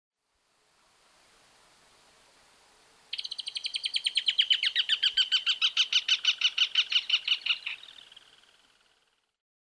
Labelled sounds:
Amazon Kingfisher (Chloroceryle amazona)
- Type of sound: Song
- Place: Laguna del dique Itiyuro (rio Carapari), Tartagal, Salta, Argentina